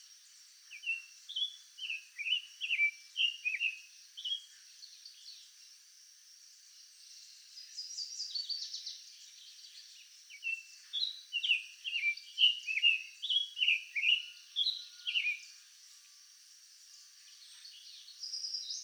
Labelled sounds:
Summer Tanager (Piranga rubra)
- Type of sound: song